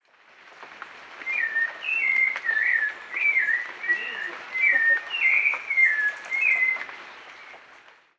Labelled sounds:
Ecuadorian Thrush (Turdus maculirostris)
- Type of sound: song
- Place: San Tadeo Birdwatching (Feeders), Pichincha, Ecuador
- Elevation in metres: 1800
- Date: 2019-01-14 16:30
- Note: Bird came into feeder area and started singing. Raining